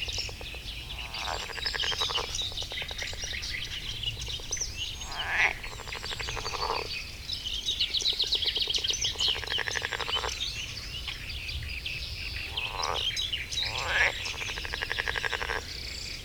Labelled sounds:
Marsh Frog (Pelophylax ridibundus)
- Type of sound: advertisement call